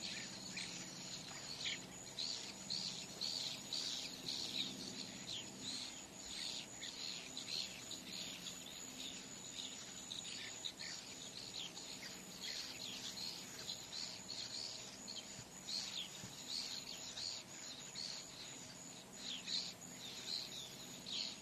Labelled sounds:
Whiskered Tern (Chlidonias hybrida)